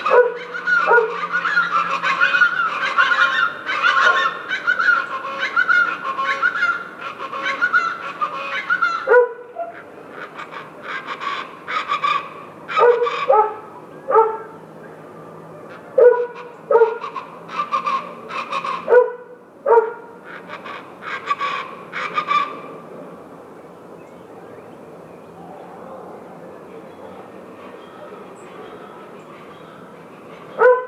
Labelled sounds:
Plain Chachalaca (Ortalis vetula)
- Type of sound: song